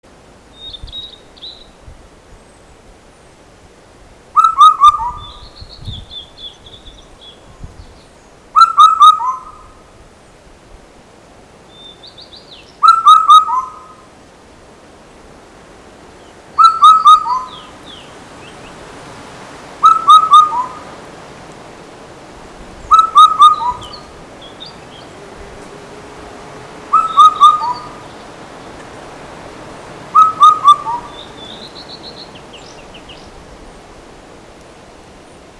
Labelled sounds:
Indian Cuckoo (Cuculus micropterus)
- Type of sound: song
- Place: Khasanskiy rayon, Primorskiy kray, Russian Federation
- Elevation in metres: 130
- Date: 2016-05-18 10:00